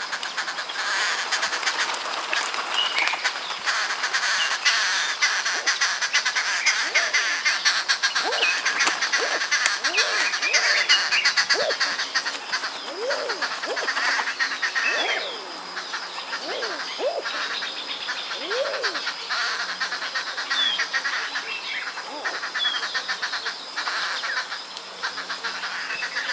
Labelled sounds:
Arrow-marked Babbler (Turdoides jardineii)
- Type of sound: song